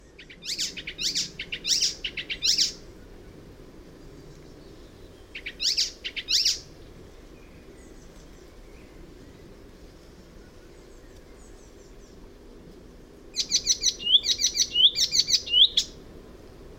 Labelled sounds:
Icterine Warbler (Hippolais icterina)
- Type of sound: song
- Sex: male
- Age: adult
- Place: Elleholm, Ekholmen, Blekinge, Sweden
- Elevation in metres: 0
- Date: 2023-06-18 18:50
- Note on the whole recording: Fågeln härmade arter som fanns i miljön som strandskata, fiskmås och spillkråka